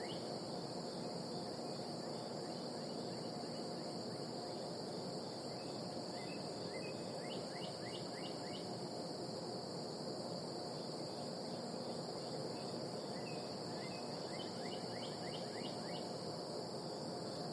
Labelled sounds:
Northern Cardinal (Cardinalis cardinalis)